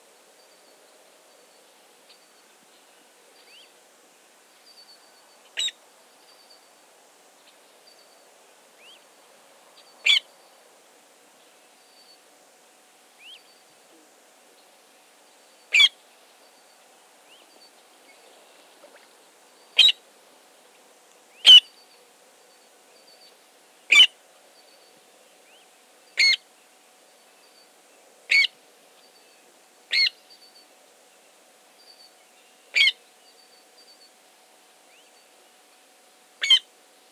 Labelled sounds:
Virginia Rail (Rallus limicola)
- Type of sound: call